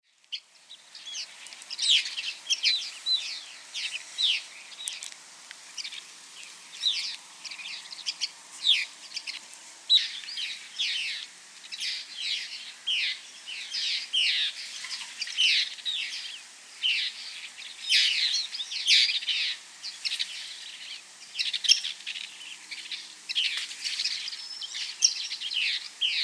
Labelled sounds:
South African Cliff Swallow (Petrochelidon spilodera)
- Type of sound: alarm call, song
- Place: Eendracht Road, Suikerbosrand NR, Gauteng, South Africa
- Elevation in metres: 1600
- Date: 2017-10-01 07:30
- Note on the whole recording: A small colony of cliff swallows nesting in a large culvert under the road. They are mainly alarm calling at my presence